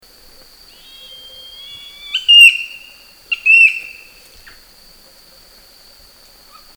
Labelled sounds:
White-throated Woodcreeper (Xiphocolaptes albicollis)
- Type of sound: song
- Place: Monte Alegre, Telêmaco Borba, Paraná, Brazil
- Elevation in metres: 850
- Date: 2012-03-26 05:30
- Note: FNJV 29483 - Casa da Floresta